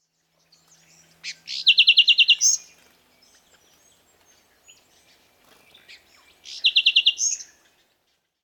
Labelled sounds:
Brown Thornbill (Acanthiza pusilla)
- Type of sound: song
- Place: Barren Grounds, New South Wales, Australia
- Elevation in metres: 600
- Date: 2014-09-26 08:00